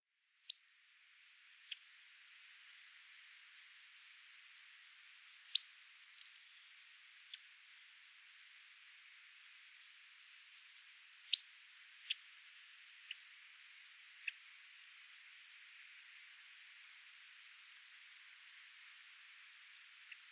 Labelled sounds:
Rock Bunting (Emberiza cia)
- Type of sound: call
- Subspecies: par
- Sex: male
- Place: Talasskiy Alatau mountains, South Kazakhstan province, Kazakhstan
- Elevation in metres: 1700
- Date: 2012-04-24 10:00
- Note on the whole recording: several call-types of same bird